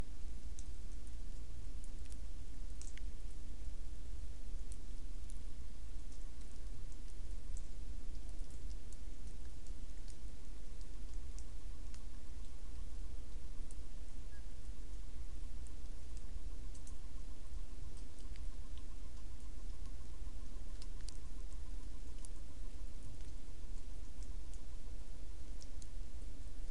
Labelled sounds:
Common Scoter (Melanitta nigra)
- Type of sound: nocturnal flight call, wing beats
- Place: Bishops Wood, near Chipnall, Shropshire/Staffordshire, England, United Kingdom
- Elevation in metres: 140
- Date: 2021-05-29 02:30